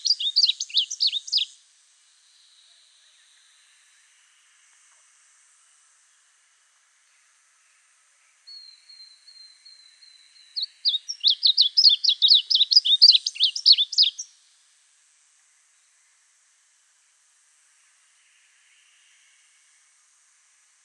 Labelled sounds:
Varied Bunting (Passerina versicolor)